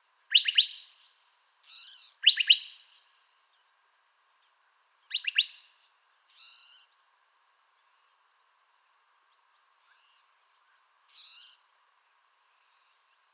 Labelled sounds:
Curve-billed Thrasher (Toxostoma curvirostre)